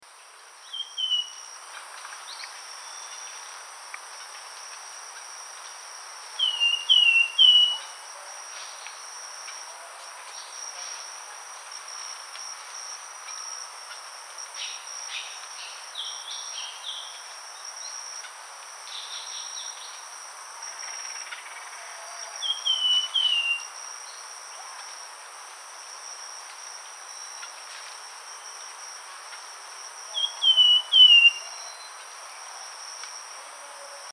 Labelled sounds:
Javan Fulvetta (Alcippe pyrrhoptera)
- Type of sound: song
- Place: Gede Pangrango National Park, West Java Province, Java, Indonesia
- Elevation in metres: 1450
- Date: 2012-11-07 10:19